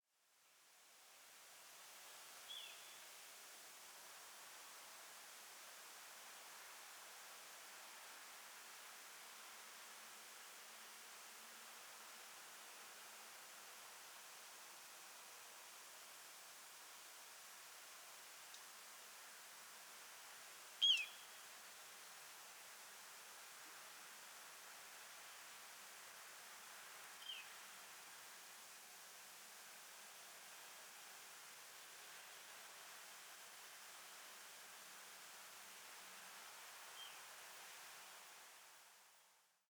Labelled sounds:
Little Ringed Plover (Charadrius dubius)
- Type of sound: nocturnal flight call
- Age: adult
- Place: Baix Ebre (near L'Ametlla de Mar), Tarragona, Catalunya, Spain
- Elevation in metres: 20
- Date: 2023-05-24 01:08